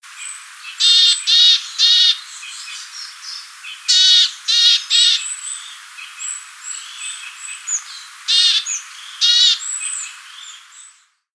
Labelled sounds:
Willow Tit (Poecile montanus)
- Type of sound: alarm call
- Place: Eriz, Thun District, Canton of Bern, Switzerland
- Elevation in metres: 1500
- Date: 2014-08-04 09:00